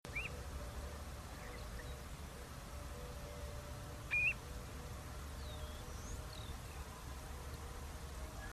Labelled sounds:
Common Ringed Plover (Charadrius hiaticula)
- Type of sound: call
- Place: Paul de Lagos, Lagos, Faro, Portugal
- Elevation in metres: 30
- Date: 2019-08-27 17:33